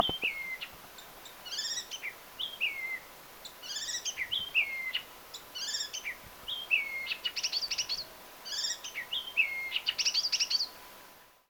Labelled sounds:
Icterine Warbler (Hippolais icterina)
- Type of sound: song
- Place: Kolsätt, Jollars, Sweden
- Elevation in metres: 360
- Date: 2021-06-12 22:30